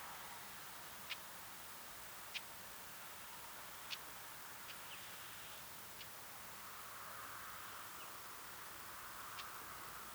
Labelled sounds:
Booted Warbler (Iduna caligata)